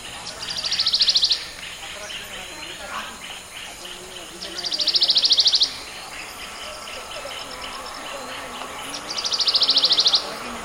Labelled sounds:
Grey-breasted Prinia (Prinia hodgsonii)
- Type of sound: alarm call, call
- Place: Sigiriya forest, Sri Lanka
- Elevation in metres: 200
- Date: 2014-12-10 16:30